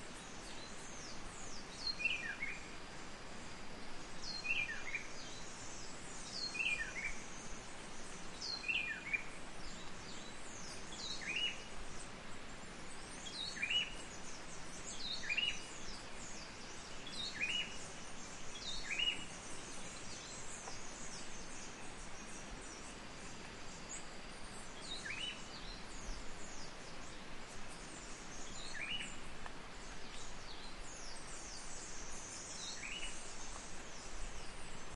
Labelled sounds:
Grey-breasted Wood Wren (Henicorhina leucophrys)
- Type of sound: song